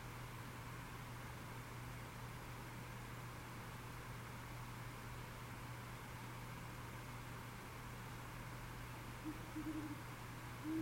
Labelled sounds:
Great Horned Owl (Bubo virginianus)
- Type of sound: call